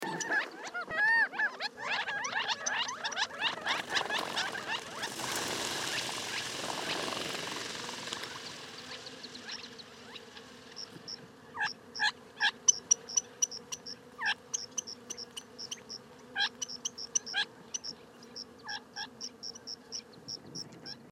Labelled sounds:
Gambel's Quail (Callipepla gambelii)
- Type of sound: call
- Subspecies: fulvipectus
- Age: adult, uncertain
- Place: Rodeo, Hidalgo County, New Mexico, United States
- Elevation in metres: 1200
- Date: 2019-09-18 07:34
- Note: covey of about 40 birds calling, most flushing early on, 'A' grade for the flushing if you need that for some reason; subspecies slightly on the nominate side of fulvipectus (Phillips et al.)